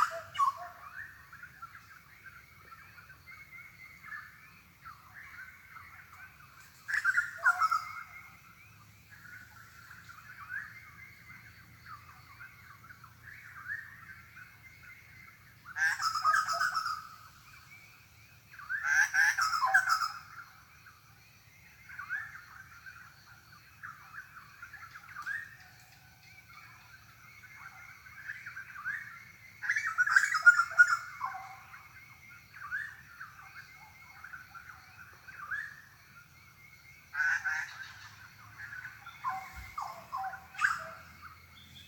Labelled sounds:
Silver-backed Butcherbird (Cracticus argenteus)
- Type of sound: dawn song